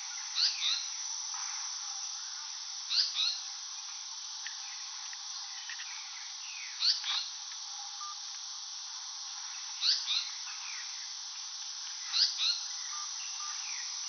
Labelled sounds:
Amur Paradise Flycatcher (Terpsiphone incei)
- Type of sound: call